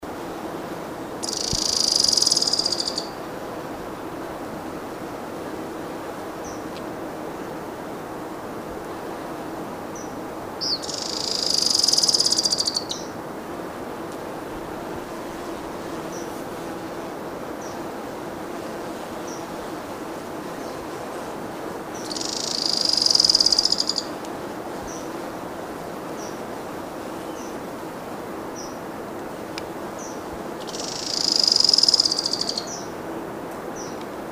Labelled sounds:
Pale-tailed Canastero (Asthenes huancavelicae)
- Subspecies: usheri
- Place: Peru Santa Rosa, Apurimac, Peru
- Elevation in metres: 2000
- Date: 2008-07-07 06:30